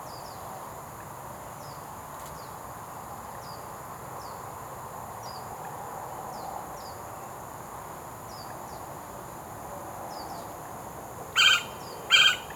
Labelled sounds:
Gila Woodpecker (Melanerpes uropygialis)
- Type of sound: call